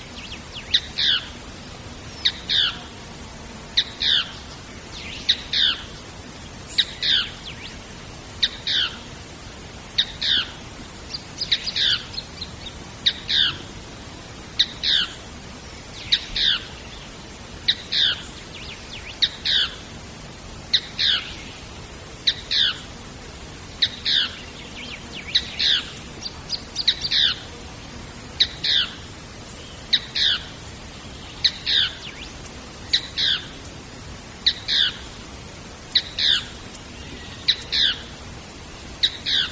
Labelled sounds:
White-browed Tapaculo (Scytalopus superciliaris)
- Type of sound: song